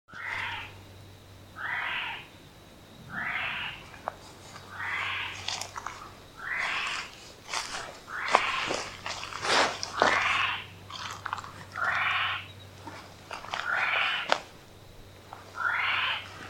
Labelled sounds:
North Island Brown Kiwi (Apteryx mantelli)
- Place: Te Tii, Far North District, Northland, New Zealand
- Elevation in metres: 60
- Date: 2019-11-11 20:50